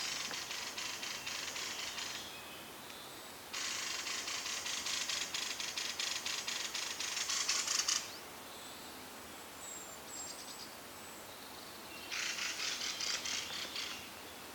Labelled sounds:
Mistle Thrush (Turdus viscivorus)
- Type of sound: call
- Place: De Zoom - Kalmthoutse Heide (near Kalmthout), Antwerpen, Vlaanderen, Belgium
- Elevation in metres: 20
- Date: 2019-06-29 00:00